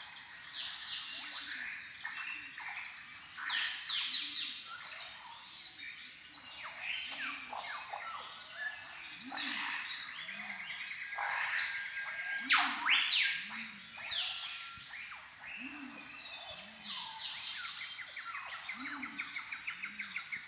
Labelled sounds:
Albert's Lyrebird (Menura alberti)
- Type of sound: song